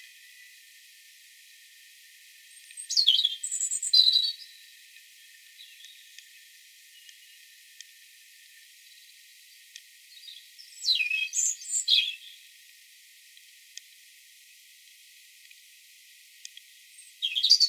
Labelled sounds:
European Robin (Erithacus rubecula)
- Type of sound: song